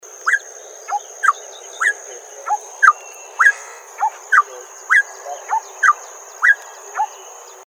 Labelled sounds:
Bicolored Wren (Campylorhynchus griseus)
- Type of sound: song
- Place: Piscicola NY, Colombia
- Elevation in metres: 900
- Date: 2020-09-13 08:00